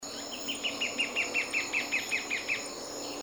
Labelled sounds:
White-flanked Antwren (Myrmotherula axillaris)
- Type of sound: song
- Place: Belterra, PA - Bacia 103, Brazil
- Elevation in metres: 103
- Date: 2010-11-30 6:05